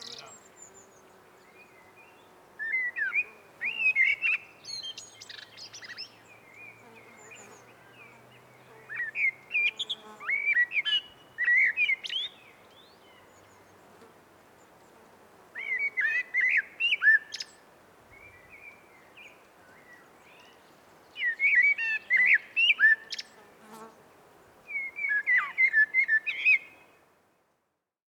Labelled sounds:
Common Blackbird (Turdus merula)
- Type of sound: song